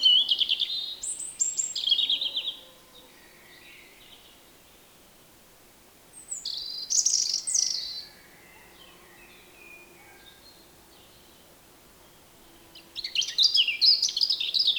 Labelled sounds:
European Robin (Erithacus rubecula)
- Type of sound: song